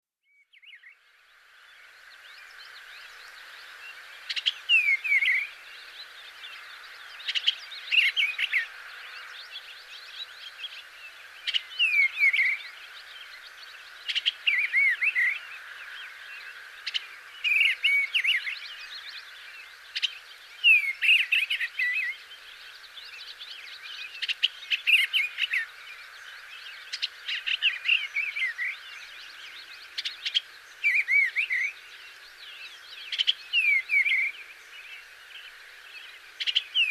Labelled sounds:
Eastern Bluebird (Sialia sialis)
- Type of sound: dawn song
- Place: Lower Moreland (near Huntingdon Valley), Montgomery, Pennsylvania, United States
- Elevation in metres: 40
- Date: 2013-06-27 04:49